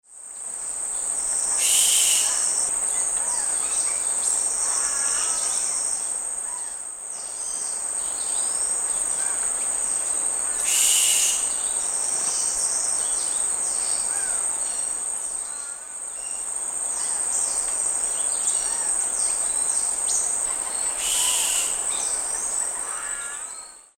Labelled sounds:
Lita Woodpecker (Piculus litae)
- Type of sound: call
- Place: Esmeraldas: Corriente Grande, Río Guaduero, Ecuador
- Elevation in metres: 350
- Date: 2001-04-30